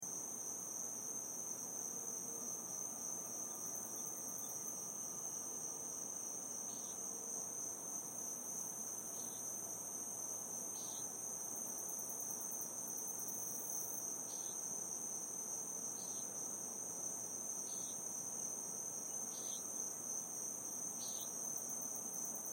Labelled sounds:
Common Nighthawk (Chordeiles minor)
- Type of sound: call
- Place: Austin, Travis County, Texas, United States
- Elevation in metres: 200
- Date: 2019-07-22 05:50